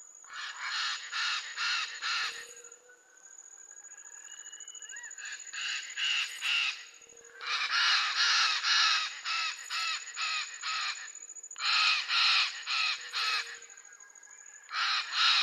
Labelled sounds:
Chestnut-fronted Macaw (Ara severus)
- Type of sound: call